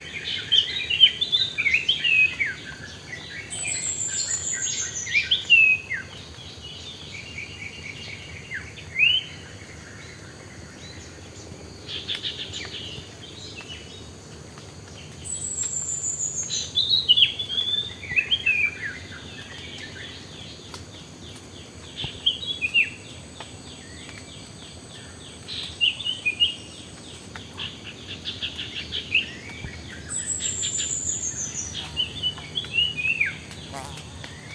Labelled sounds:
Common Iora (Aegithina tiphia)
- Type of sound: song
- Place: Carita, West Java, Indonesia
- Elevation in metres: 150
- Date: 2009-08-25
- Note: Unknown song we recorded in Carita, West Java